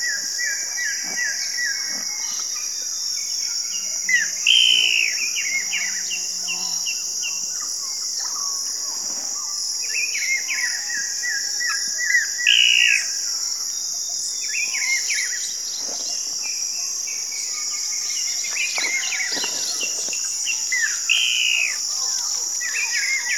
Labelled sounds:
Riparian Antbird (Cercomacroides fuscicauda)